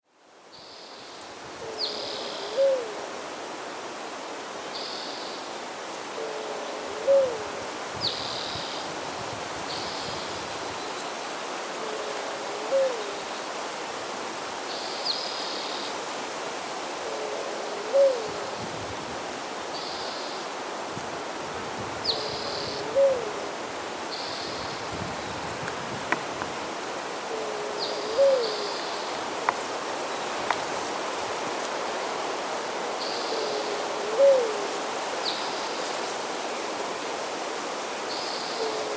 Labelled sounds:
Mourning Dove (Zenaida macroura)
- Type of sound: call
- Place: Mount Diablo State Park, Contra Costa County, California, United States
- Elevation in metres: 220
- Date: 2022-06-03 13:00